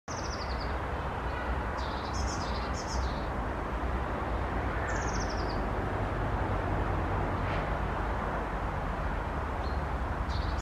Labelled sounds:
Eurasian Blue Tit (Cyanistes caeruleus)
- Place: Debabarrena (near Mendaro), Gipuzkoa, Euskadi, Spain
- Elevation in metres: 50
- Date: 2021-04-16 11:00